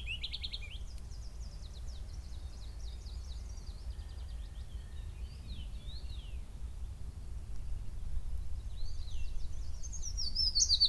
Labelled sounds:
Willow Warbler (Phylloscopus trochilus)
- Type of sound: song